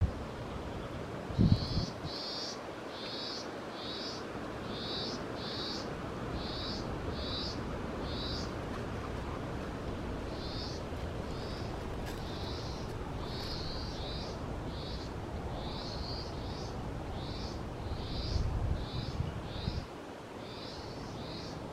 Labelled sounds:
Warbling Vireo (Vireo gilvus)
- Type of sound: alarm call
- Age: adult
- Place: Cattail Chorus Natural Area (near Fort Collins), Larimer County, Colorado, United States
- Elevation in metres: 1500
- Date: 2020-05-20 12:30
- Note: Two individuals alerting to Blue Jay